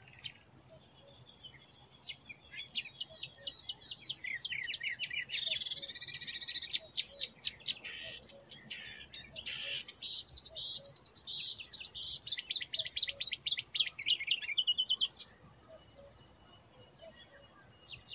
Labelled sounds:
Marsh Warbler (Acrocephalus palustris)
- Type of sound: song